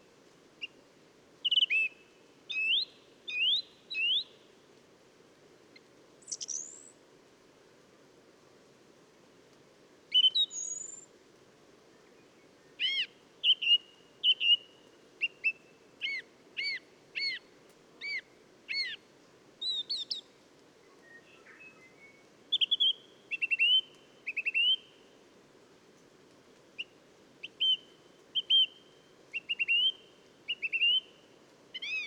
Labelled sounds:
Song Thrush (Turdus philomelos)
- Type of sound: song